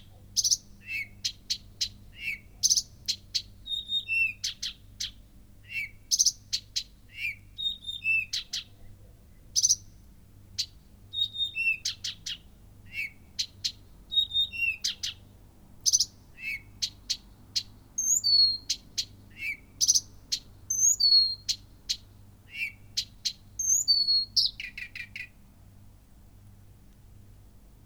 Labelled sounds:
Blyth's Reed Warbler (Acrocephalus dumetorum)